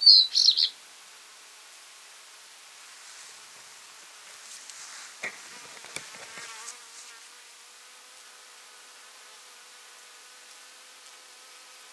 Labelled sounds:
White-bellied Redstart (Luscinia phaenicuroides)
- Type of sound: song